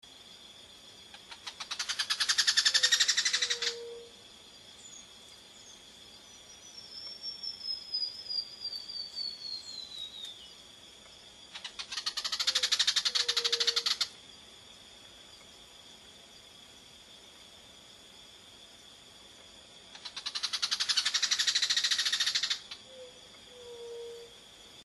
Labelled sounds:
Buff-browed Foliage-gleaner (Syndactyla rufosuperciliata)
- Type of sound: song
- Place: Cerro Arequita, Lavalleja, Uruguay
- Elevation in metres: 00
- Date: 2008-03-29 10:02